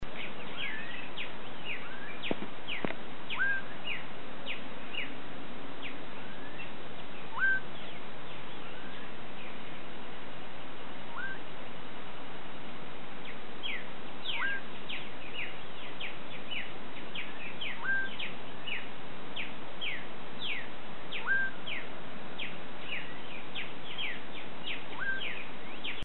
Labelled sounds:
Niceforo's Wren (Thryophilus nicefori)
- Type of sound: song
- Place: Soata (Reserva de Aves para Amazilia castaneiventris y Macroagelaius), Colombia
- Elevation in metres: 2000
- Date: 2008-09-03 08:00